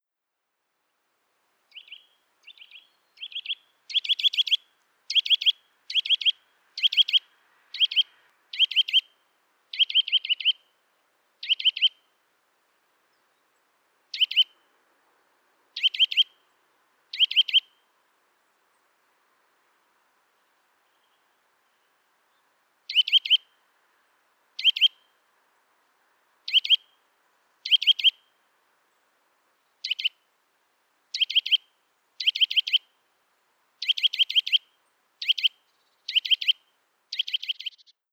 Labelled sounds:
Eurasian Nuthatch (Sitta europaea)
- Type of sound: call
- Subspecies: europaea
- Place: Tartu, Tartu City, Tartu maakond, Estonia
- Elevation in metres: 70
- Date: 2020-11-14 09:00
- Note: Djut-calls. HPF NR